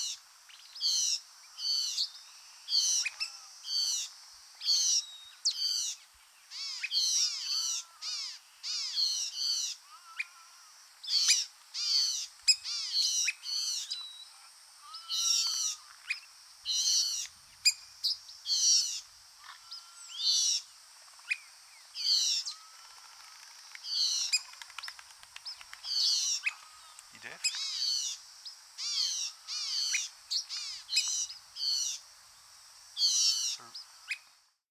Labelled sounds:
Chivi Vireo (Vireo chivi)
- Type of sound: call